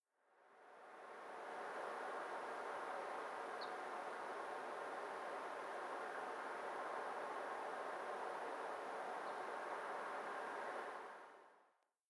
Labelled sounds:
Ortolan Bunting (Emberiza hortulana)
- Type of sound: nocturnal flight call
- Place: Poznań, Poznań, wielkopolskie, Poland
- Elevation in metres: 90
- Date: 2019-08-23 02:30
- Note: Plik call recorded by night. High Pass Filter (24dB/500Hz)